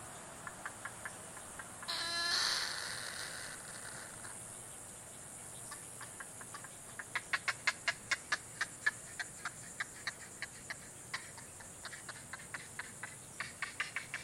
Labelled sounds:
Green Heron (Butorides virescens)
- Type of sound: alarm call, call
- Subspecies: virescens
- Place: Savannah, Chatham, Georgia, United States
- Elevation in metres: 5
- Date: 2013-08-03 15:30
- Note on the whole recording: Recording made near a known nesting site. Young have fledged but seem to be close by. Two or more birds were vocalizing across a lagoon at about 25 meters from one another. There did not appear to be any exaggerated display from any of the birds